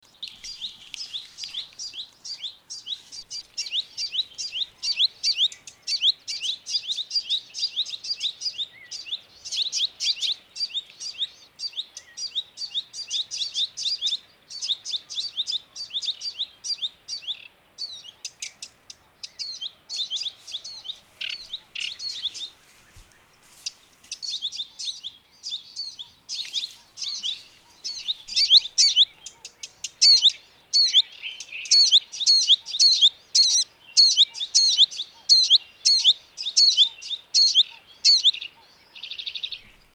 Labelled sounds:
Collared Sunbird (Hedydipna collaris)
- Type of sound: call
- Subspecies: djamdjamensis
- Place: Dawa River, Ethiopia
- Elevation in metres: 750
- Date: 2015-01-05 07:00
- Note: calls from at least four birds mobbing a Pearl-spotted Owlet, in dense, tall thornscrub near a large river